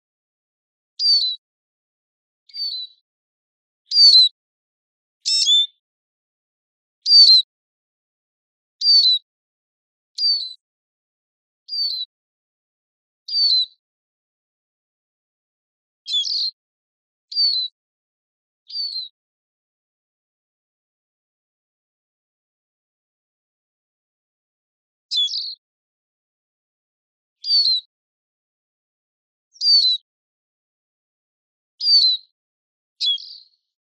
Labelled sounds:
Eurasian Siskin (Spinus spinus)
- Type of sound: call, song
- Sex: male
- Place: Vysoké Tatry, Poprad, Prešovský kraj, Slovakia
- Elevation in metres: 1500
- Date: 2017-05-08 16:00